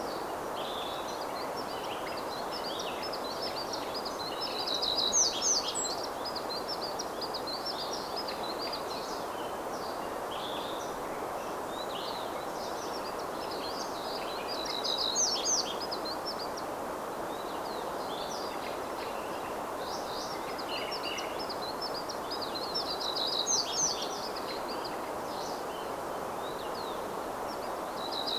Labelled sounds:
Little Bunting (Emberiza pusilla)
- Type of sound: song